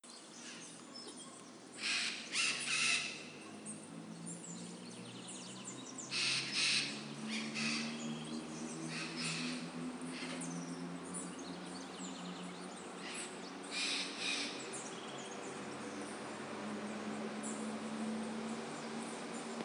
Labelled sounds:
Chestnut-fronted Macaw (Ara severus)
- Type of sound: song
- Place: Residencias Ducal, boulevard Raul Leoni, urbanizacion Caurimare, municipio Baruta, Caracas, Miranda, Venezuela
- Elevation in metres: 900
- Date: 2019-12-01 06:44